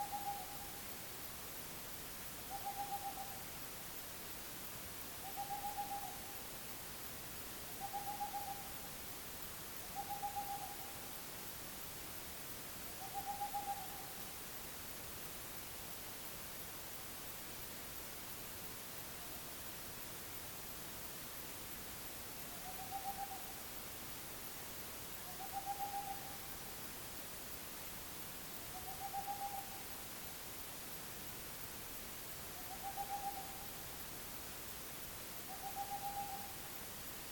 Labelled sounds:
Boreal Owl (Aegolius funereus)